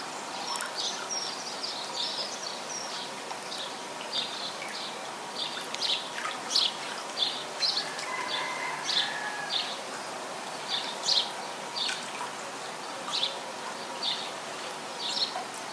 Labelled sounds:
Dunnock (Prunella modularis)
- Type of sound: song